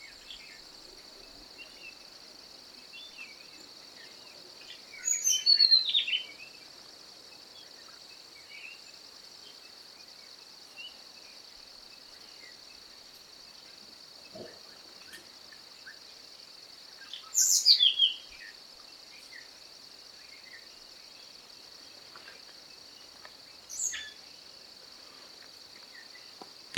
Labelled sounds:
Hill Blue Flycatcher (Cyornis whitei)
- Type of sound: call, song
- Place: Arunachal Pradesh, India
- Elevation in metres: 600
- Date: 2019-11-14 15:02